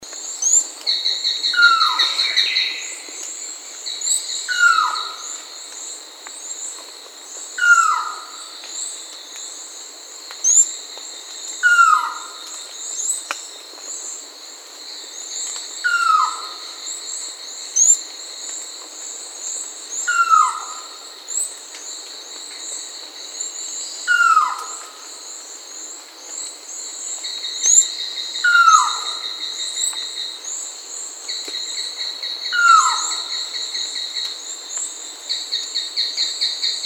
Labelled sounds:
Red-breasted Coua (Coua serriana)
- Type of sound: song
- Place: Mantadia trail, Mantadia NP, Toamasina Prov., Madagascar
- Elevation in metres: 980
- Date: 2008-11-29 09:50
- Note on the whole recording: Response to playback. Note the quiet growl after each louder phrase